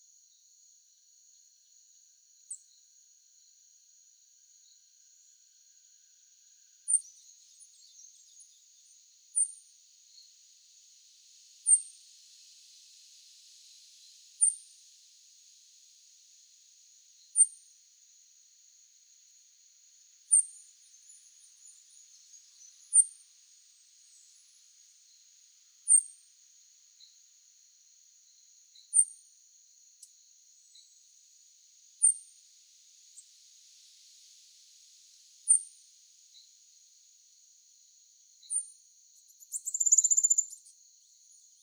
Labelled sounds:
Slate-colored Seedeater (Sporophila schistacea)
- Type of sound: call, song
- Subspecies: longipennis
- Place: Archidona, Cantón Archidona, Napo, Ecuador
- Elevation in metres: 600
- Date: 2023-11-18 17:30